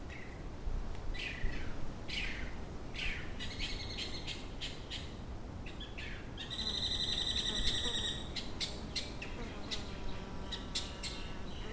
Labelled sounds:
Chattering Kingfisher (Todiramphus tutus)
- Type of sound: call
- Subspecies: tutus
- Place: Leeward Islands, France
- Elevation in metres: 220
- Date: 2018-10-04 11:30